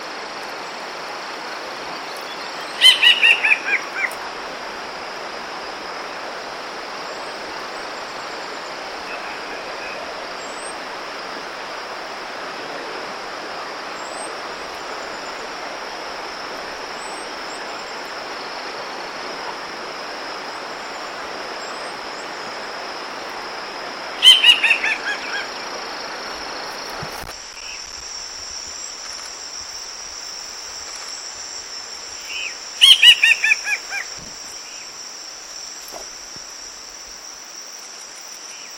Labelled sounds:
Spot-tailed Sparrowhawk (Accipiter trinotatus)
- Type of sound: song
- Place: Lore Lindu National Park, Sulawesi, Indonesia
- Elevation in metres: 1900
- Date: 2014-09-10 10:00